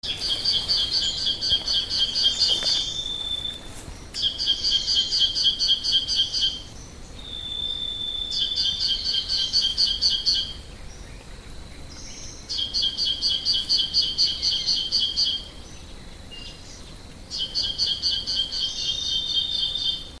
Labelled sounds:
Rwenzori Apalis (Oreolais ruwenzorii)
- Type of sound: song
- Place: Kibira Forest NP (Teza), Burundi
- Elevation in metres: 2150
- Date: 2011-02-06 08:15